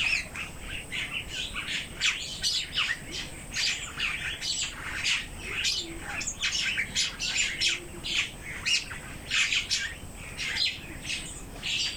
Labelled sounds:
Lesser Blue-eared Starling (Lamprotornis chloropterus)